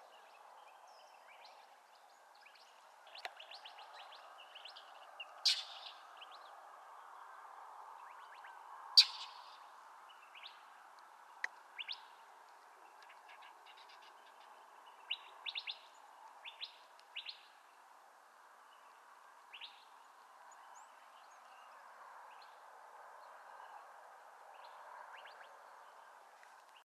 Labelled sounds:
Curve-billed Thrasher (Toxostoma curvirostre)